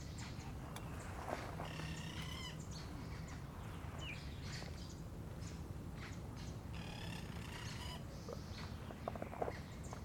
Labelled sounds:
Boat-billed Flycatcher (Megarynchus pitangua)
- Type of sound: call, trill call
- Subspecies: mexicanus
- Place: Ecoparque El Espino, La Libertad, El Salvador
- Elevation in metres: 1100
- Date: 2016-12-26 07:15